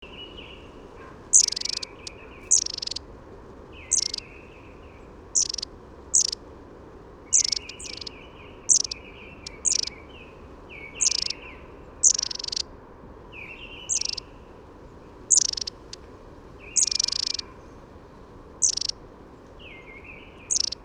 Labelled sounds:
Long-tailed Tit (Aegithalos caudatus)
- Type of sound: call
- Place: Paris, Paris, Île-de-France, France
- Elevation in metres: 50
- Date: 2014-01-01 09:30
- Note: individu isolé